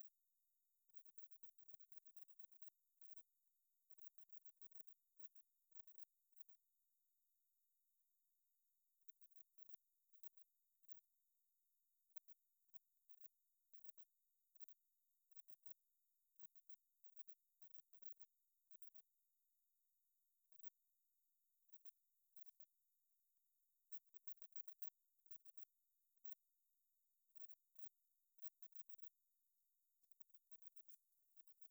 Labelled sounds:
Ligurian Alpine Bush-cricket (Anonconotus ligustinus)
- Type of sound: courtship song